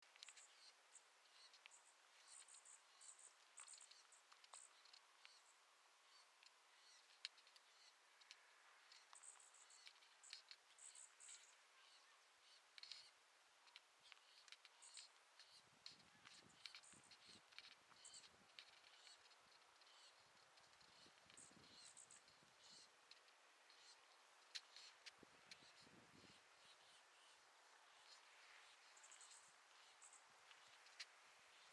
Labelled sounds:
Dark-eyed Junco (Junco hyemalis)
- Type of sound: begging call, call
- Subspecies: caniceps
- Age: juvenile
- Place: Estes Park, Larimer County, Colorado, United States
- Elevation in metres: 2700
- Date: 2016-08-06 19:30
- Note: Calling from the ground along trail at west end of Lily Lake, Rocky Mountain National Park